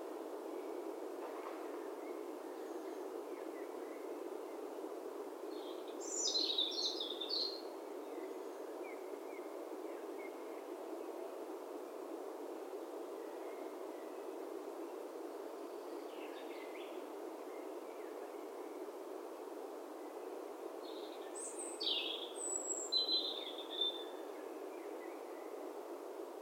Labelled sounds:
European Robin (Erithacus rubecula)
- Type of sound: song